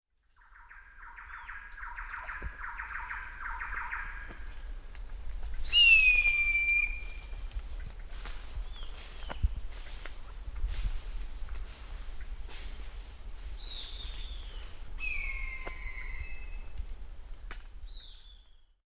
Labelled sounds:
Slate-colored Hawk (Buteogallus schistaceus)
- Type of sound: call
- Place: Muyuna Lodge, Loreto, Peru
- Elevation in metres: 200
- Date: 2008-09-29 08:00